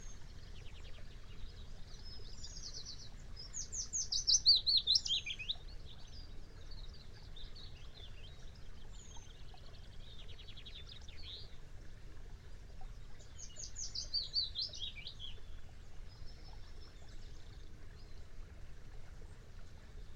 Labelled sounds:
Willow Warbler (Phylloscopus trochilus)
- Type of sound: song
- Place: Derrynafinnia, County Cork, Ireland
- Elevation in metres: 0
- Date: 2022-04-15 09:30